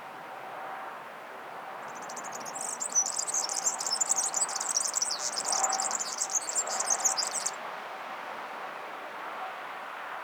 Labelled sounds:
European Serin (Serinus serinus)
- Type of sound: song